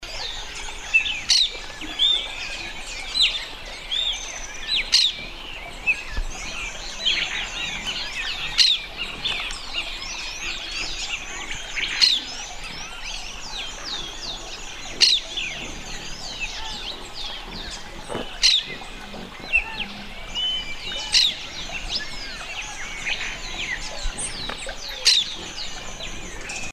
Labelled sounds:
Plain Parakeet (Brotogeris tirica)
- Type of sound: call
- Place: São Luiz do Paraitinga, São Paulo, Brazil
- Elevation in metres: 1000
- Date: 2011-11-04 07:30